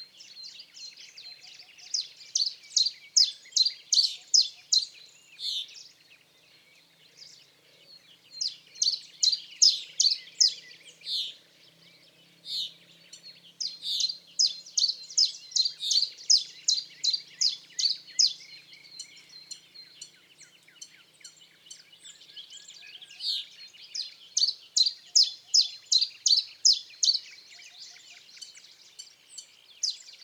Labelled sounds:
Common Chiffchaff (Phylloscopus collybita)
- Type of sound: song